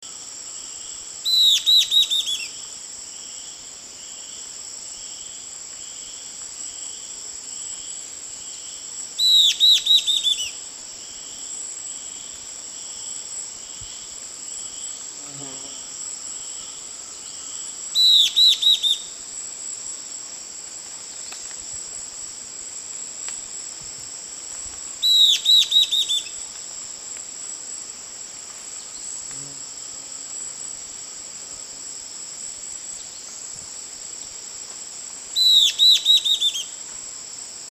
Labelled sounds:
Euler's Flycatcher (Lathrotriccus euleri)
- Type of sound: song
- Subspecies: lawrencei
- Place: French Guiana crique Limonade amont, Saül, French Guiana
- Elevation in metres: 200
- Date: 2007-11-13 10:00